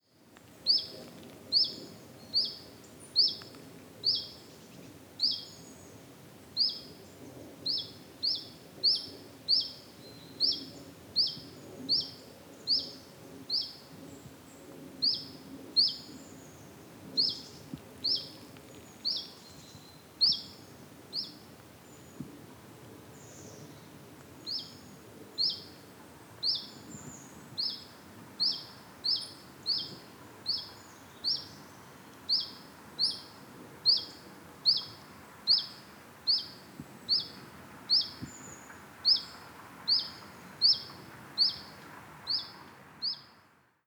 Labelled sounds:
Common Chiffchaff (Phylloscopus collybita)
- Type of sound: call
- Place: Naturpark Stromberg-Heuchelberg, Baden-Württemberg, Germany
- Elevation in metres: 400
- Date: 2017-09-19 16:19
- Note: Sweeoo call. High Pass Filter 75 Hz 48 dB, 400 Hz 6 dB. Common Chiffchaff (Phylloscopus collybita) sweeoo calls 2017